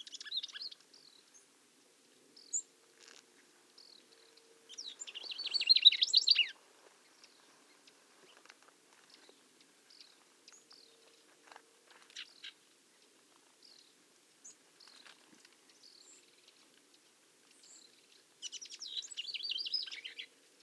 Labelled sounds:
House Wren (Troglodytes aedon)